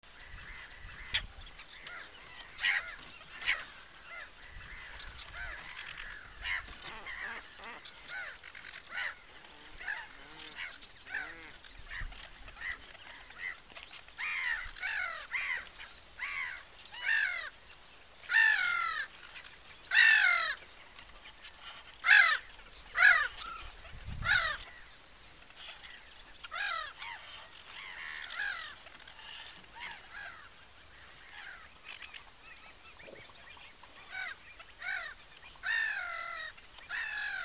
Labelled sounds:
Black-headed Gull (Chroicocephalus ridibundus)
- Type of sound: alarm call, call, flight call
- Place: brazo del este, sevilla, andalucía, Spain
- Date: 2016-03-29